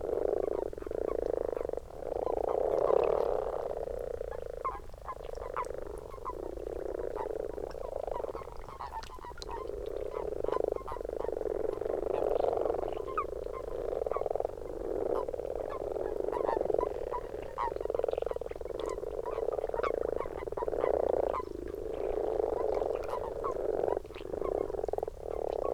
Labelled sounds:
Common Frog (Rana temporaria)
- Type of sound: advertisement call